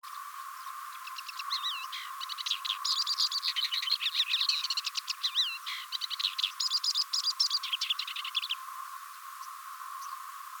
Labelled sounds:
Sykes's Warbler (Iduna rama)
- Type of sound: song
- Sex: male
- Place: Kazminwody, Saryagash District, South Kazakhstan, Kazakhstan
- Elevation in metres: 360
- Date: 2014-05-13 06:30